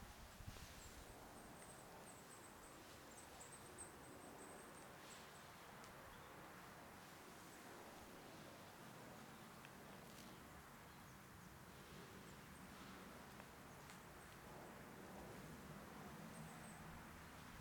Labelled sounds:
Eurasian Blue Tit (Cyanistes caeruleus)
- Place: Nieuw-Vennep, Haarlemmermeer, Noord-Holland, Netherlands
- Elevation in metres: 0
- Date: 2022-01-03 14:30